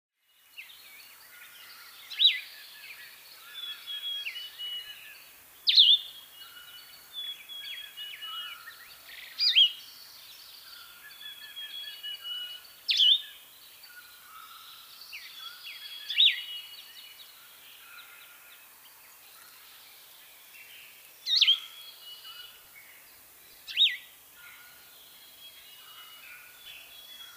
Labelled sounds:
Cassin's Vireo (Vireo cassinii)
- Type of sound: song
- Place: Morris Ranch Rd, Mount Laguna, San Diego County, California, United States
- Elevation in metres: 1800
- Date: 2020-04-29 06:57